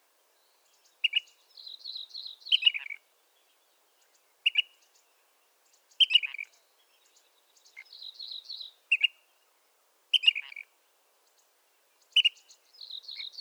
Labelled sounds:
Ash-throated Flycatcher (Myiarchus cinerascens)
- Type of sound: dawn song